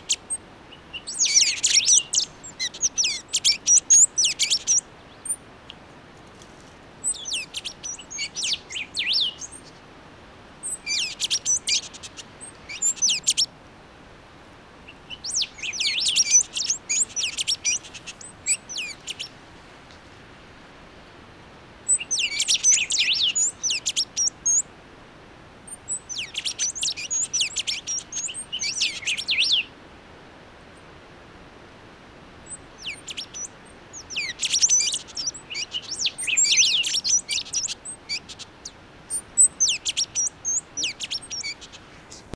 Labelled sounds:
Cochabamba Mountain Finch (Poospiza garleppi)